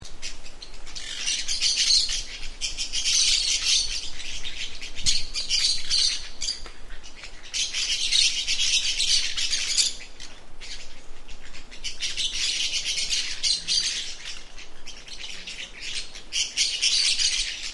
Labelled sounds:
Golden-winged Parakeet (Brotogeris chrysoptera)
- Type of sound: call
- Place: Cristalino Jungle Lodge, MT, Brazil
- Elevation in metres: 260
- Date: 2011-10-08 09:26
- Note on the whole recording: Extended cut of noisy chatter among several individuals. Atop a cecropia at the Ilha research station and dormitory, near the Cristalino/Teles Pires river junction. Short pause after interruption